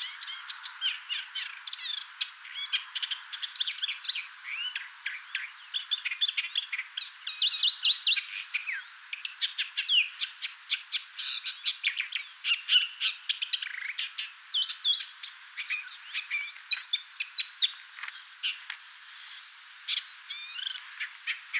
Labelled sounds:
Thick-billed Warbler (Arundinax aedon)
- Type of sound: song